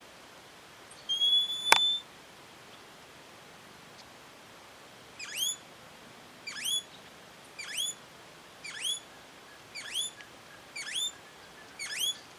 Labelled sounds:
Green-backed Becard (Pachyramphus viridis)
- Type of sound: call
- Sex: male
- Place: Candiota, Rio Grande do Sul, Brazil
- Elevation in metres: 130
- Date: 2014-05-28 10:00